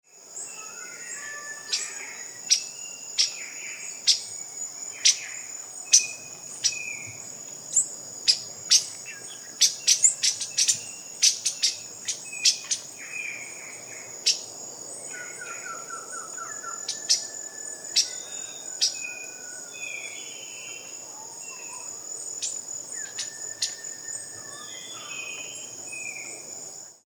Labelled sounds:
Dusky-faced Tanager (Mitrospingus cassinii)
- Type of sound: call
- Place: El Valle-Utría National Park Trail, Colombia
- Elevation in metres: 30
- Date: 2017-01-26 07:01
- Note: Unseen bird in the understory with Myrmeciza exsul. Habitat: secondary forest